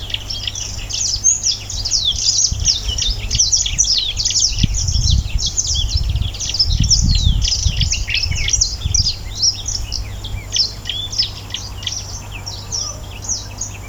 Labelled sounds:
White-rumped Seedeater (Crithagra leucopygia)
- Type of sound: song
- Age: adult
- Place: University Campus, Maiduguri, Borno, Nigeria
- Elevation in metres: 340
- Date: 2020-09-26 11:00